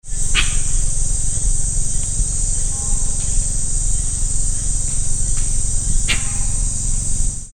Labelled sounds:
Pale-winged Trumpeter (Psophia leucoptera)
- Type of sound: alarm call?
- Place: Pantiacolla Lodge, Manu, Madre de Dios, Peru
- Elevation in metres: 450
- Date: 2008-04-23 17:30
- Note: only 2 calls